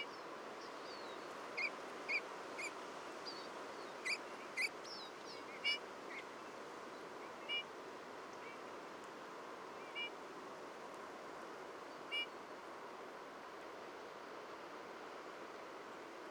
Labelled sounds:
Eurasian Bullfinch (Pyrrhula pyrrhula)
- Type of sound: call